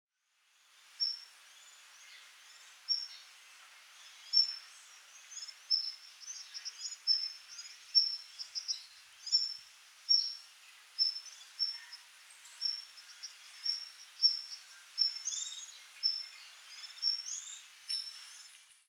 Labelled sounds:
Daurian Redstart (Phoenicurus auroreus)
- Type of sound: call
- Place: Hạ Long, Thành phố Hạ Long, Quảng Ninh, Vietnam
- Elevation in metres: 0
- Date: 2022-12-07 07:30
- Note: Noise from traffic and building site partially filtered out